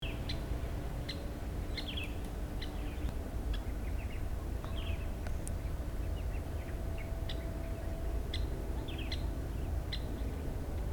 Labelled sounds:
Freckle-breasted Woodpecker (Dendrocopos analis)
- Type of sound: call
- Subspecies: analis
- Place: Serangan island (center), Bali, Indonesia
- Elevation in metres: 10
- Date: 2013-10-24 15:00